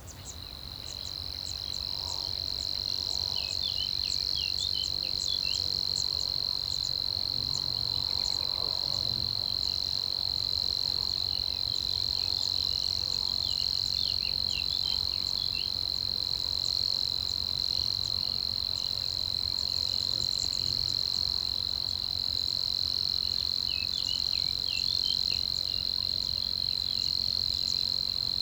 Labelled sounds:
Savi's Warbler (Locustella luscinioides)
- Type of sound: song